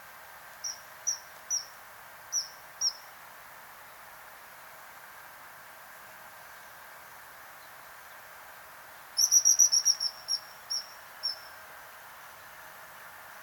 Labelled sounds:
Common Kingfisher (Alcedo atthis)
- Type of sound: call
- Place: Zagreb, City of Zagreb, Croatia
- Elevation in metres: 110
- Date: 2022-11-24 09:30